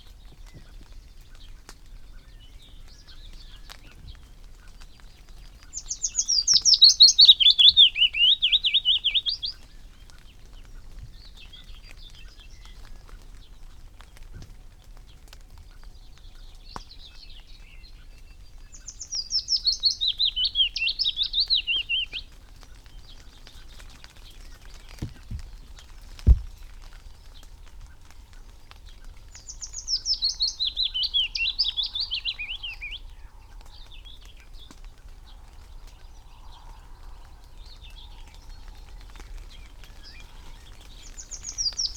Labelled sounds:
Willow Warbler (Phylloscopus trochilus)
- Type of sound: song